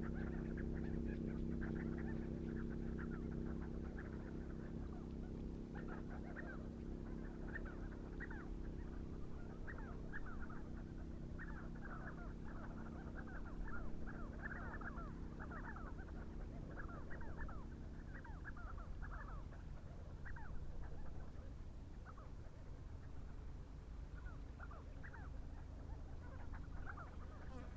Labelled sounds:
Spotted Sandgrouse (Pterocles senegallus)
- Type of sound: call